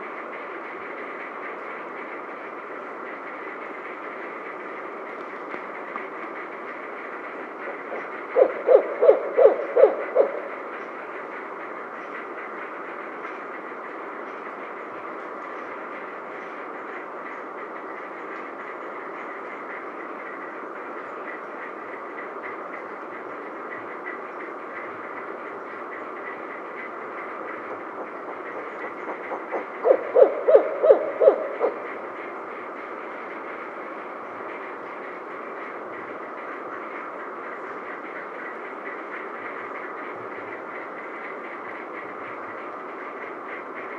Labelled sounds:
Rufous-legged Owl (Strix rufipes)
- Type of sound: song